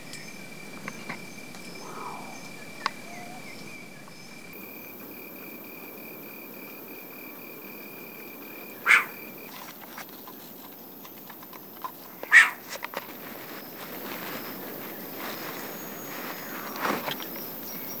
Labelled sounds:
Moheli Scops Owl (Otus moheliensis)
- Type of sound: song
- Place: Fomboni, Mwali, Comoros
- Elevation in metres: 460
- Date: 2012-11-11 19:00
- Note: This is a compilation of four different recordings all made on the same night and same site, but include different individuals. I think this compilation gives a better picture of how Chalet St. Antoine sounds at night, but if requested the individual recordings can be uploaded as well